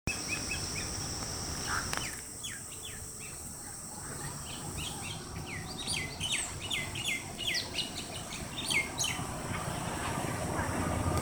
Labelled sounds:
Common Myna (Acridotheres tristis)
- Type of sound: song
- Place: Belgaum, Karnataka, India
- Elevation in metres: 750
- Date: 2014-12-10 07:30